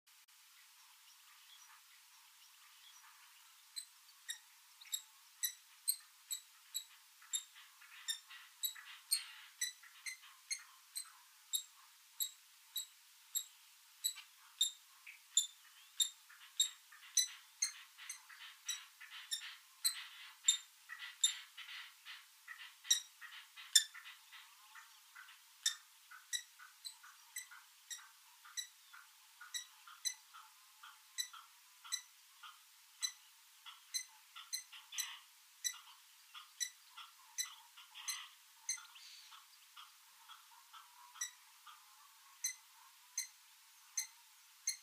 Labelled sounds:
Common Kestrel (Falco tinnunculus)
- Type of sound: call, flight call
- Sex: female, male
- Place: la lantejuela, sevilla, andalucía, Spain
- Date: 2016-04-07
- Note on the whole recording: Pareja de cernícalos vulgares en un cortijo avandonado y semiderrumbado. Este viejo caserón está rodeado de tierras de olivos, valdíos, trigales, algún arroyo y más lejos alguna laguna